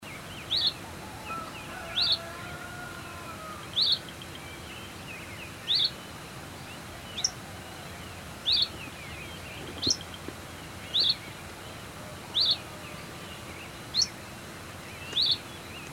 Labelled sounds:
Bran-colored Flycatcher (Myiophobus fasciatus)
- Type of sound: dawn song
- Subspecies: crypterythrus
- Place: Azuay: upper Yunguilla Valley, Ecuador
- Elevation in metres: 1650
- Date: 2004-03-03 05:58